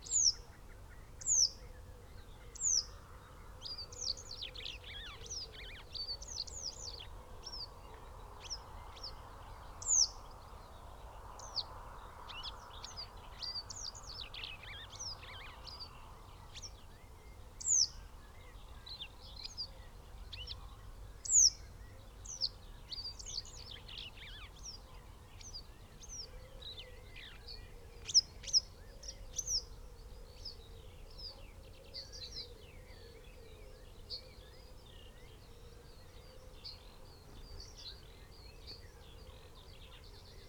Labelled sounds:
Western Yellow Wagtail (Motacilla flava)